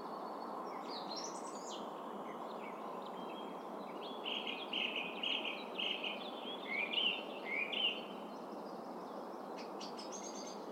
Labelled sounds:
Song Thrush (Turdus philomelos)
- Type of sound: song